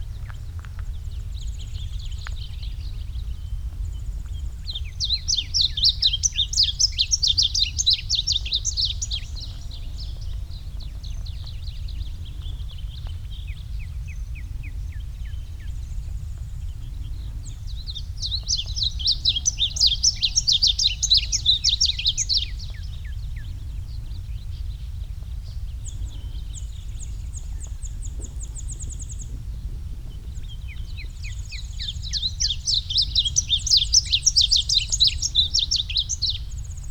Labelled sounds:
Varied Bunting (Passerina versicolor)
- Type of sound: song